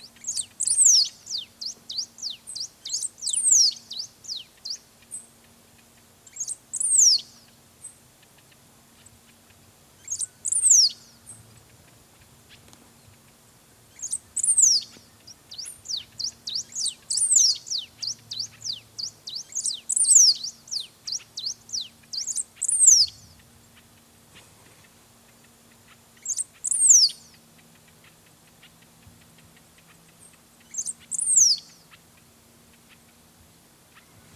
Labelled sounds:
Pampa Finch (Embernagra platensis)
- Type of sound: song